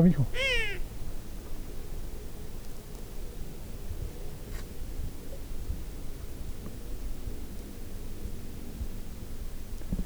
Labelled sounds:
Short-eared Owl (Asio flammeus)
- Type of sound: flight call
- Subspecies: bogotensis
- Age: adult
- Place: Calacali, 1.5Km desde la "Y a Moraspungo, Hacienda grande Amarilla, Ecuador
- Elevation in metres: 3000
- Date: 2023-08-10 16:16